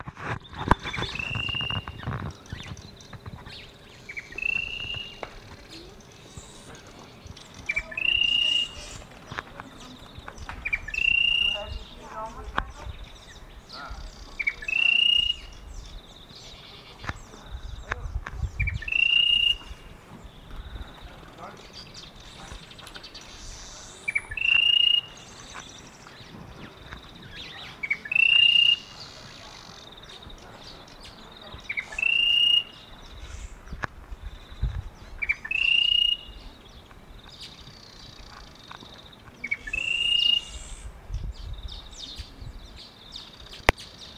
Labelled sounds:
Brubru (Nilaus afer)
- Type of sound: call
- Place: Anakulu Reserve, Petrusburg Free State, South Africa
- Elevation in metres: 1300
- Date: 2014-10-13 14:30